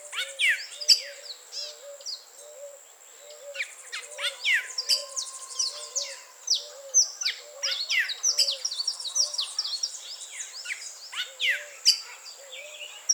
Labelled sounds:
Olivaceous Saltator (Saltator olivascens)
- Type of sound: song
- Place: Mana Dulce, Cundinamarca, Colombia
- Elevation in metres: 380
- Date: 2020-06-10 09:00